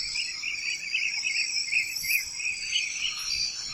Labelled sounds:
Blue-throated Bee-eater (Merops viridis)
- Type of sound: call
- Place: Tenegang tributary, Lower Kinabatangan River, Sabah, Borneo, Malaysia
- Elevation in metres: 10
- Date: 2015-01-09 10:30